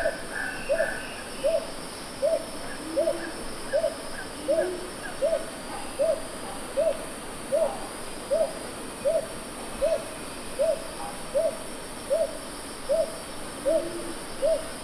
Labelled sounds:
Bronze Ground Dove (Pampusana beccarii)
- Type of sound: song